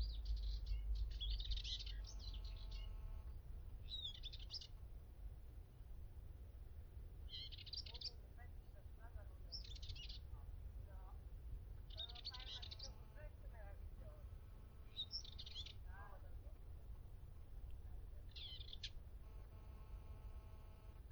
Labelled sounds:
Dartford Warbler (Curruca undata)
- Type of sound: song